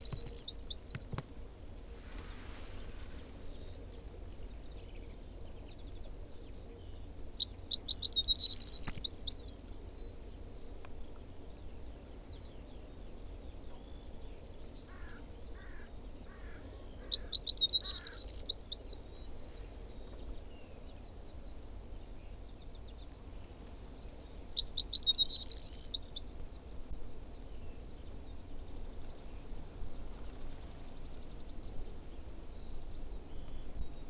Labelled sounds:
Corn Bunting (Emberiza calandra)
- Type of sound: call
- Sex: male
- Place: East Cambridgeshire District (near Upware), Cambridgeshire, England, United Kingdom
- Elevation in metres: 0
- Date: 2022-05-22 09:00
- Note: Tascam DR-05